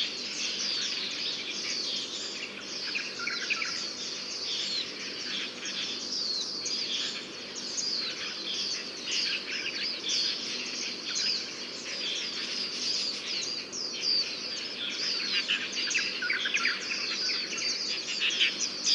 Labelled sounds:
Light-vented Bulbul (Pycnonotus sinensis)